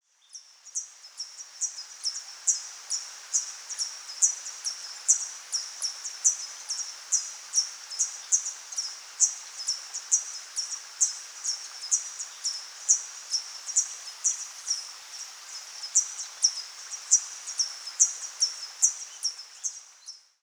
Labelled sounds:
Lesser Violetear (Colibri cyanotus)
- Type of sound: song
- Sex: male
- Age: adult
- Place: Cielito Sur, Cerro Punta, Panama
- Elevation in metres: 1700
- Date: 2023-12-07 06:38